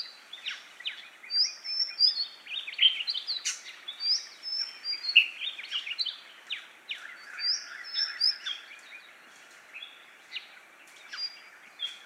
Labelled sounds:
Chestnut-rumped Heathwren (Hylacola pyrrhopygia)
- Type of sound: song